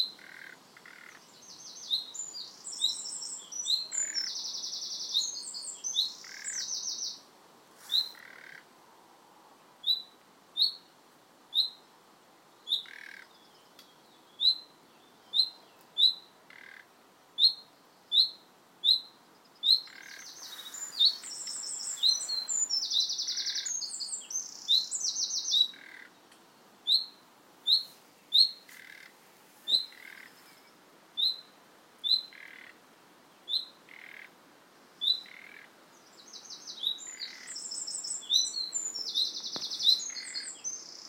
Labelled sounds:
Common Nightingale (Luscinia megarhynchos)
- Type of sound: alarm call